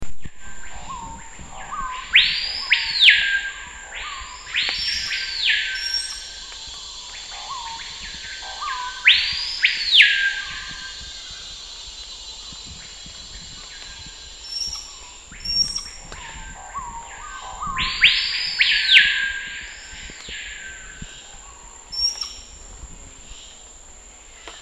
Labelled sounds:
Screaming Piha (Lipaugus vociferans)
- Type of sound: song
- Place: Amajari, State of Roraima, Brazil
- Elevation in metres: 130
- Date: 2019-02-02 07:30